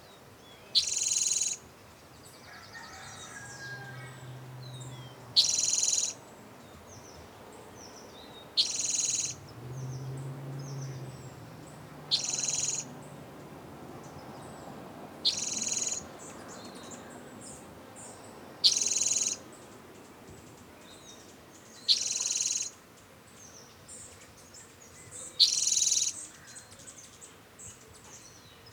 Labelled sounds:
Spotted Towhee (Pipilo maculatus)